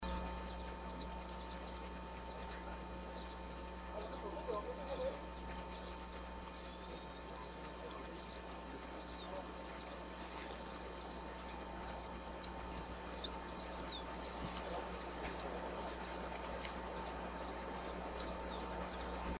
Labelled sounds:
Scintillant Hummingbird (Selasphorus scintilla)
- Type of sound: call
- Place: Volcan Irazu National Park, Costa Rica
- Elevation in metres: 3400
- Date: 2014-01-06 10:30
- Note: Feeding call